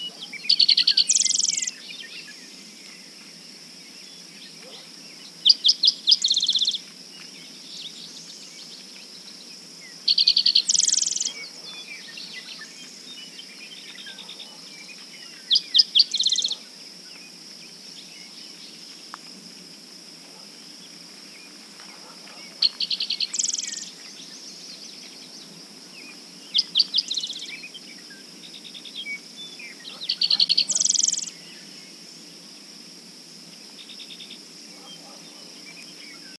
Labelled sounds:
Spotted Towhee (Pipilo maculatus)
- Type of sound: song